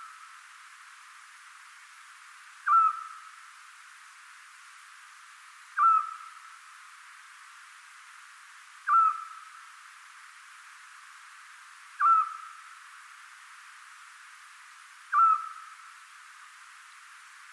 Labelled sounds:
Eurasian Scops Owl (Otus scops)
- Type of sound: song